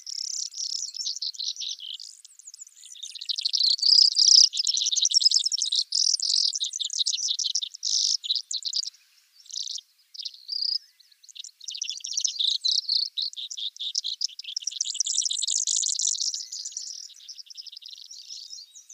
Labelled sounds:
Brewer's Sparrow (Spizella breweri)